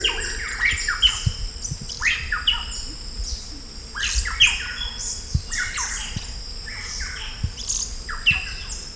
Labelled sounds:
Fiji Wattled Honeyeater (Foulehaio taviunensis)
- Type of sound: song
- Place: Cakaudrove, Northern Division, Fiji
- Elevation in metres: 300
- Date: 2017-07-30 10:17